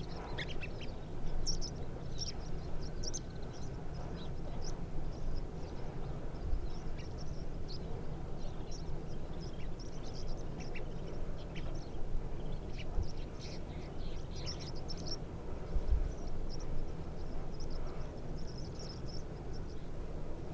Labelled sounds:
Grey-crowned Rosy Finch (Leucosticte tephrocotis)